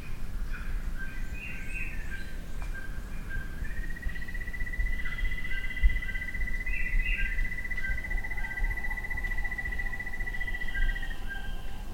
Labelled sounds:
White-necked Puffbird (Notharchus hyperrhynchus)
- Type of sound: song